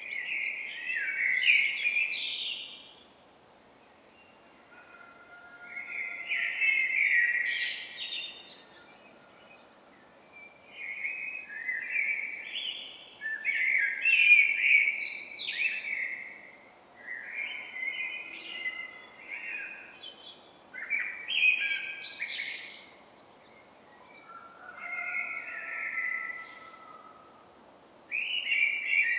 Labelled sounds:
Common Blackbird (Turdus merula)